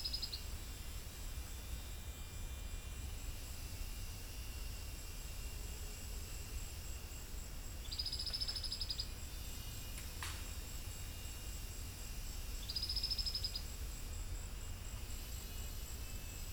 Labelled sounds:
Blue-crowned Manakin (Lepidothrix coronata)
- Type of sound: song